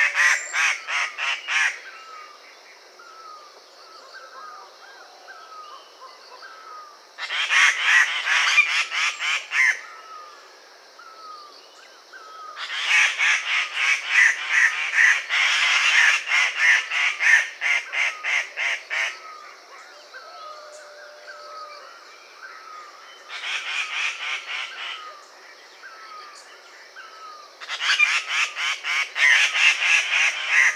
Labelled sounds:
Grey Treepie (Dendrocitta formosae)
- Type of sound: call